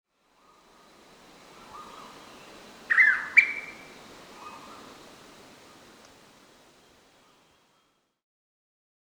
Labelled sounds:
Blue Pitta (Hydrornis cyaneus)
- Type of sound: song
- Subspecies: willoughbyi
- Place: Deo Nui San, Vietnam
- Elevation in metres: 1300